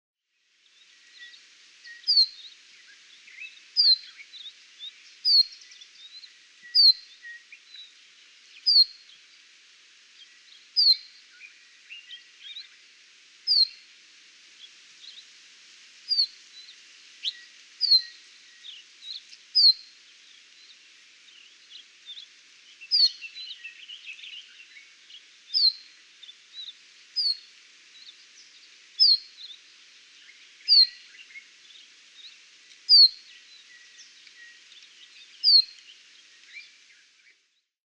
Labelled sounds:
Eastern Miombo Sunbird (Cinnyris manoensis)
- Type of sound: call
- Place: Mutinondo Wilderness area, Northern Province, Zambia
- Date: 2016-09-12 07:45
- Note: Two taxa occur here, with different habitat preference and apparently different vocalizations